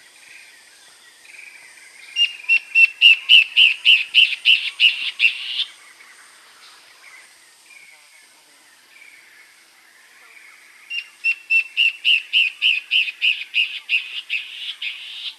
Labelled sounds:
Yellow-breasted Warbling Antbird (Hypocnemis subflava)